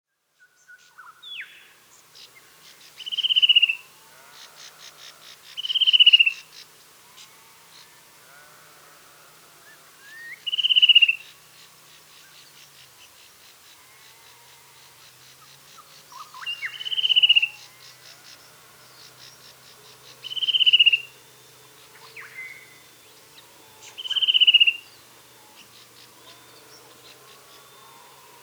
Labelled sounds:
Fan-tailed Cuckoo (Cacomantis flabelliformis)
- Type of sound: song
- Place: Waterhouse, Dorset Council, Tasmania, Australia
- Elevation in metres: 40
- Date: 2019-10-09 08:30